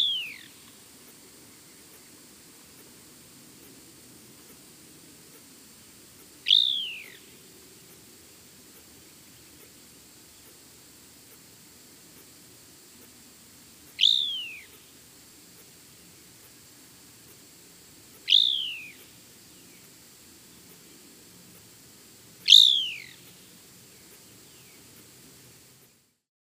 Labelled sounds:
Couch's Kingbird (Tyrannus couchii)
- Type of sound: call